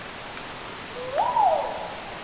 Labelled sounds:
African Wood Owl (Strix woodfordii)
- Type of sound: call
- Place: Dibililo camp, Mafwemiro forest, Mpwapwa, Dodoma Region, Tanzania
- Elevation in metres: 1972
- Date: 2019-06-05 05:19